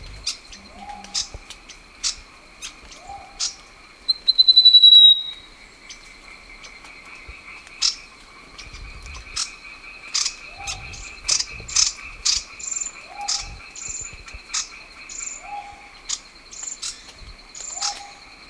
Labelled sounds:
Mountain Tailorbird (Phyllergates cucullatus)